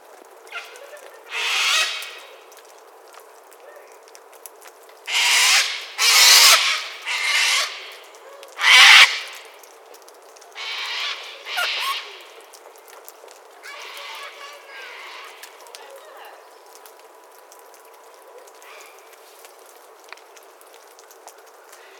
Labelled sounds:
Sulphur-crested Cockatoo (Cacatua galerita)
- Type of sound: call
- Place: Princes Park, Battery Point, City of Hobart, Tasmania, Australia
- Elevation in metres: 20
- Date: 2023-04-10 10:30
- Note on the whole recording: Background 'crackling' noises are other Sulphur-crested Cockatoos feeding on vegetation